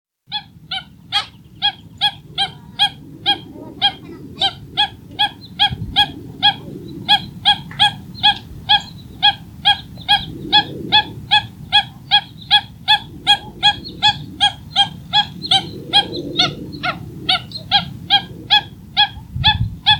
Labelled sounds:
Pied Stilt (Himantopus leucocephalus)
- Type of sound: alarm call
- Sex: male
- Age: adult
- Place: Banyuwedang, Gerokgak, Buleleng Regency, Bali, Indonesia
- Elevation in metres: 0
- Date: 2023-07-24 15:30
- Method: in the hand